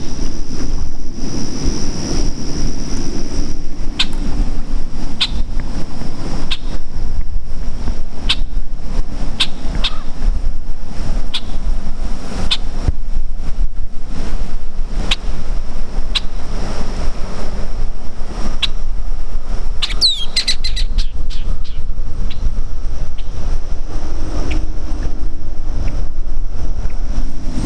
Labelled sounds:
Red-winged Blackbird (Agelaius phoeniceus)